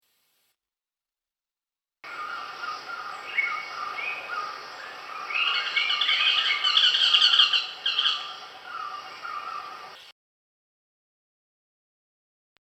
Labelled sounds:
Crimson-backed Flameback (Chrysocolaptes stricklandi)
- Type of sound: call
- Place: Horton Plains, Sri Lanka
- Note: Sometimes split as 'Crimson-backed Flameback'